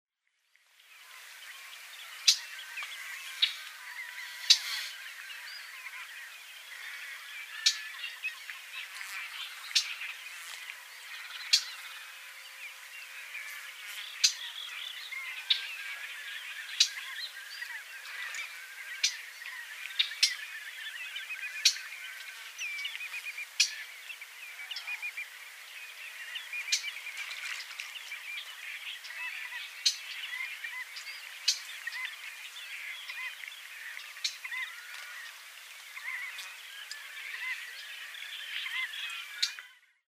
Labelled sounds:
Clamorous Reed Warbler (Acrocephalus stentoreus)
- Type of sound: call
- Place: Barr al Hikman, Oman
- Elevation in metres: 0
- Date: 2012-12-16 06:30